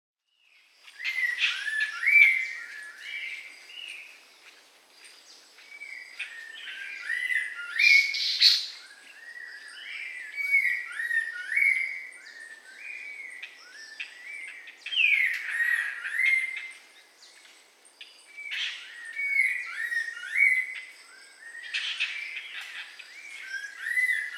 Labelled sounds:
Abbott's Babbler (Malacocincla abbotti)
- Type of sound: song
- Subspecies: abbotti
- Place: Ko Tarutao, Tarutao National Marine Park, Thailand
- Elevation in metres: 20
- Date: 2016-04-17 17:30